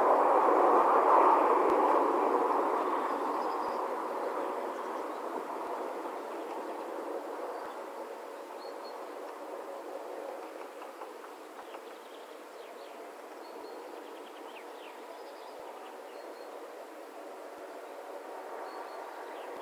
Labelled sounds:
Great Spotted Woodpecker (Dendrocopos major)